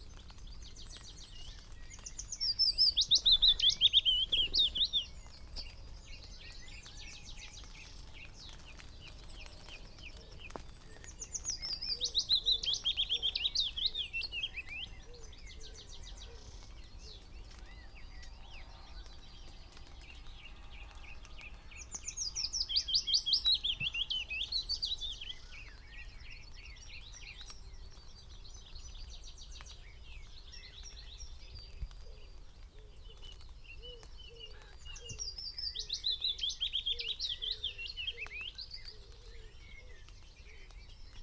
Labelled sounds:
Willow Warbler (Phylloscopus trochilus)
- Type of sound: song